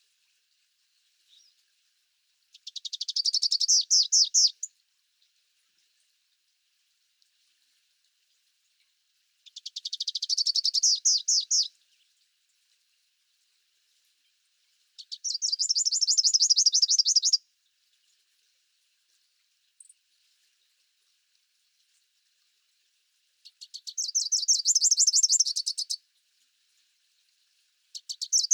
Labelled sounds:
Rufous-capped Warbler (Basileuterus rufifrons)
- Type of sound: song